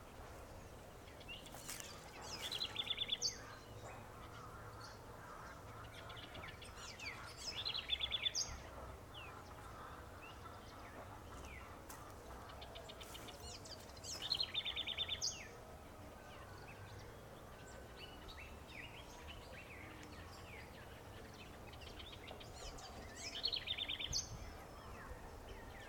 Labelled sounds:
House Wren (Troglodytes aedon)
- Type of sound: song
- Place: Colosó, Sucre, Colombia
- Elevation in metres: 140
- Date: 2017-02-16 09:00
- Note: Original recording, from peridomestic habitat